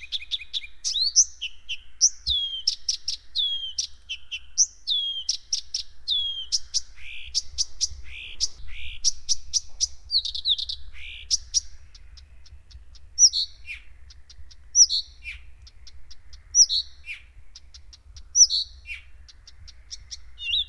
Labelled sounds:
Blyth's Reed Warbler (Acrocephalus dumetorum)